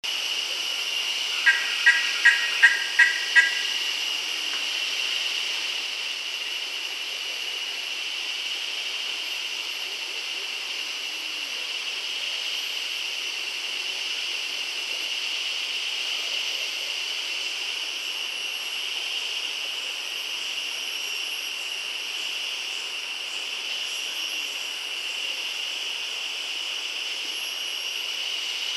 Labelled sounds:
Greater Racket-tailed Drongo (Dicrurus paradiseus)
- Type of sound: song
- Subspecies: microlophus
- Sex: male
- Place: Tioman, road to Juara, Malaysia
- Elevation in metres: 280
- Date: 2013-09-29 07:45
- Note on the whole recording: The subspecies on Tioman is not really clear. Wells (Birds of the Thai-Malay Peninsula) discusses this in some detail. Probably same bird as on XC201775